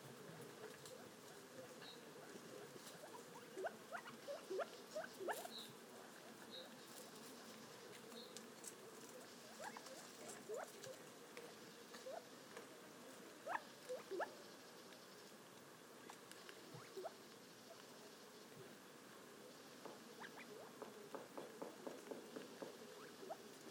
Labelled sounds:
Gambel's Quail (Callipepla gambelii)
- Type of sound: call